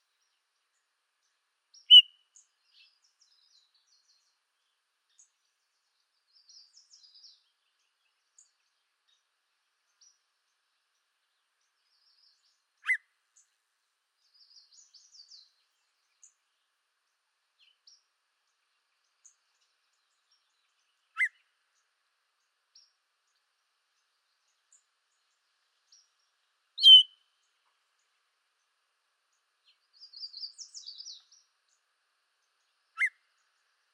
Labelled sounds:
Yellow-breasted Chat (Icteria virens)
- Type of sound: song